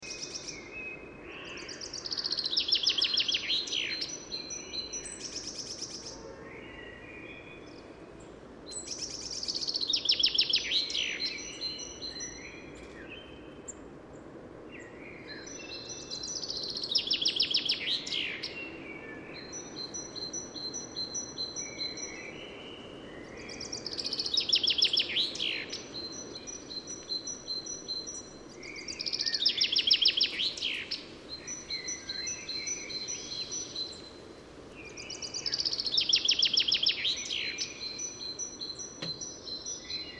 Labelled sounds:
Common Chaffinch (Fringilla coelebs)
- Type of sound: song
- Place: Collinistrasse, Mannheim, Germany
- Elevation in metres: 97
- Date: 2012-03-31 05:30